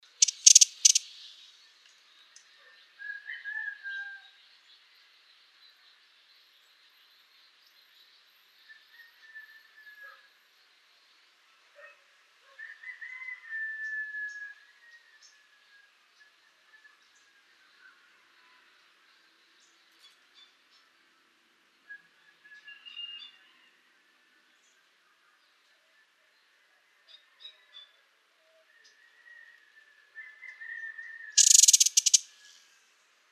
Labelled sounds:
Broad-billed Hummingbird (Cynanthus latirostris)
- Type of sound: call
- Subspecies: magicus
- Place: Alamos, Sonora, Mexico
- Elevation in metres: 300
- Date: 2014-12-22 14:34